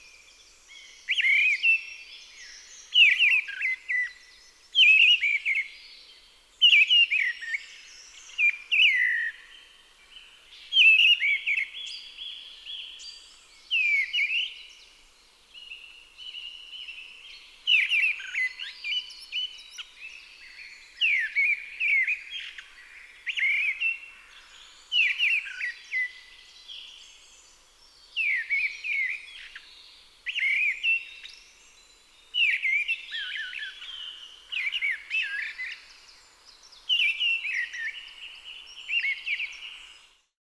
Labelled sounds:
Mistle Thrush (Turdus viscivorus)
- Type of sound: song